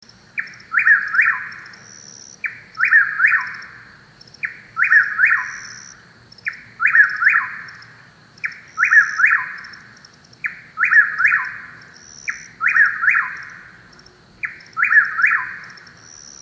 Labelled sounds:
Chuck-will's-widow (Antrostomus carolinensis)
- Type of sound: song
- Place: Lake Monticello, SC, United States
- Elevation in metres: 140
- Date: 2006-06-07 05:00